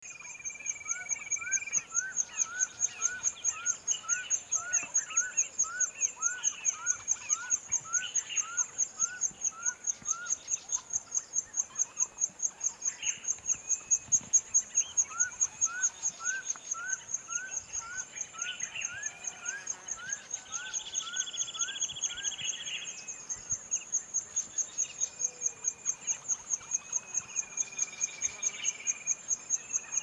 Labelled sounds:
Common Scimitarbill (Rhinopomastus cyanomelas)
- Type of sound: song
- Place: Gwassi Foothills West, Homa Bay County, Kenya
- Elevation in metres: 1400
- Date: 2020-03-05 10:00